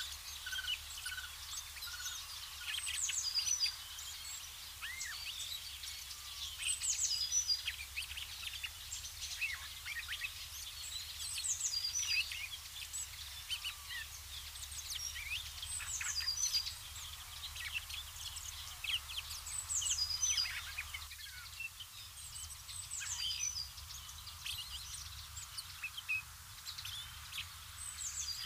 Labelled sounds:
Song Thrush (Turdus philomelos)
- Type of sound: subsong